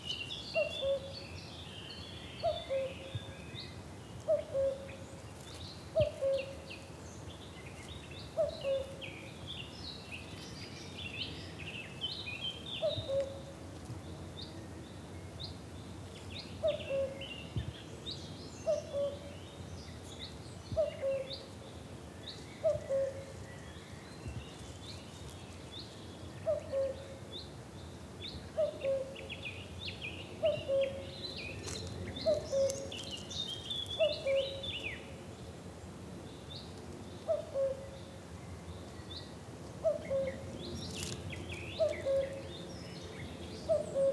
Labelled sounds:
Common Cuckoo (Cuculus canorus)